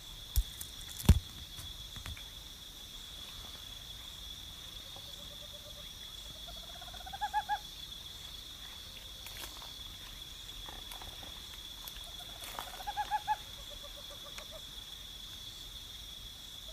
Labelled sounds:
Tropical Screech Owl (Megascops choliba)